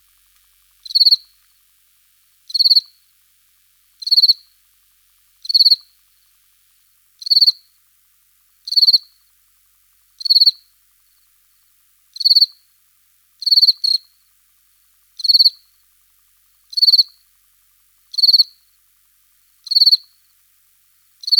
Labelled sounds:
Teleogryllus mitratus
- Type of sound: calling song
- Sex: male
- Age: adult
- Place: Selangor, Kuala Lumpur, Malaysia
- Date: 1984-03-01
- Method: studio recording
- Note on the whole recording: Filename: temi8401.wav; tape no.: U34/83g; einige Tage nach Adulthaeutung